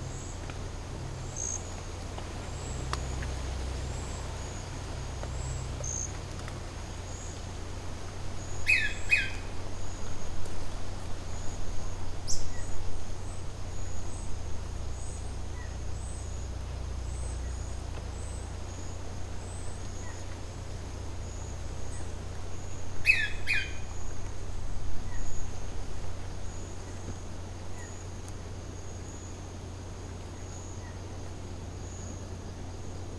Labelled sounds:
Brownish Twistwing (Cnipodectes subbrunneus)